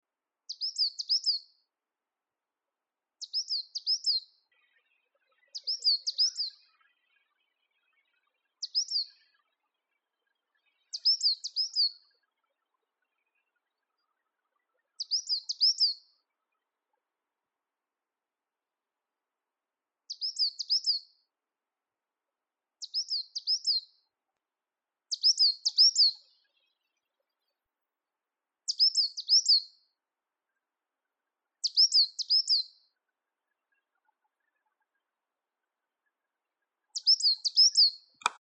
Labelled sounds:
Coal Tit (Periparus ater)
- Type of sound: call
- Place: Kappl, Landeck, Tirol, Austria
- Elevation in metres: 1400
- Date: 2015-01-01 10:30